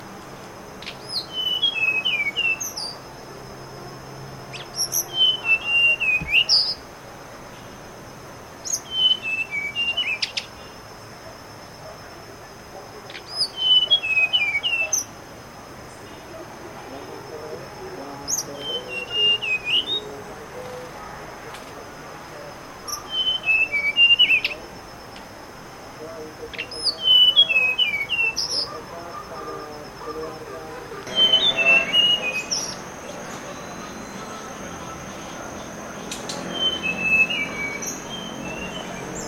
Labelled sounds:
Sulawesi Blue Flycatcher (Cyornis omissus)
- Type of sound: song
- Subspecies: omissus
- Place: East Tomohon, North Sulawesi, Indonesia
- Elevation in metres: 750
- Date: 2013-09-24 16:30